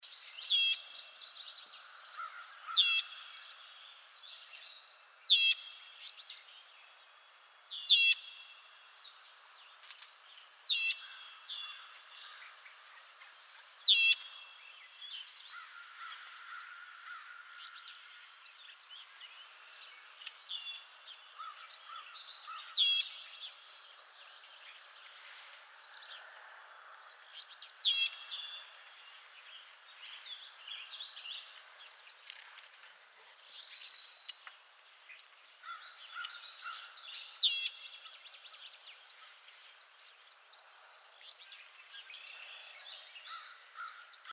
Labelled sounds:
Red-winged Blackbird (Agelaius phoeniceus)
- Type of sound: call
- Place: Maxwell Lake, Hinton, Alberta, Canada
- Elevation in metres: 1100
- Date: 2014-06-13 06:37